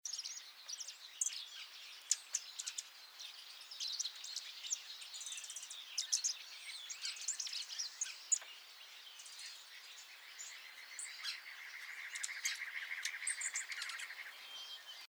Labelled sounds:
Dark-eyed Junco (Junco hyemalis)
- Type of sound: call
- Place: Portal, Arizona, United States
- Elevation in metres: 1400
- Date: 2009-02-05 09:07